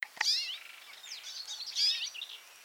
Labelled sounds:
Common Rosefinch (Carpodacus erythrinus)
- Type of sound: call
- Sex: male
- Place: Oye-Plage, Pas-de-Calais, Hauts-de-France, France
- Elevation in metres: 10
- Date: 2017-06-17 08:30